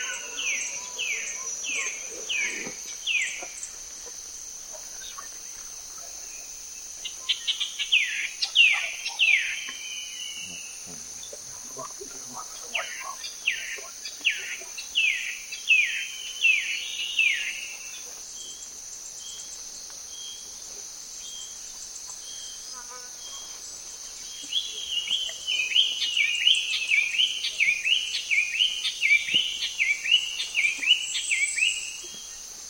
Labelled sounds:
Black-and-white Triller (Lalage melanoleuca)
- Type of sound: call, song
- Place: PICOP, Bislig, Mindanao, Philippines
- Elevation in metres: 160
- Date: 2015-01-23 08:00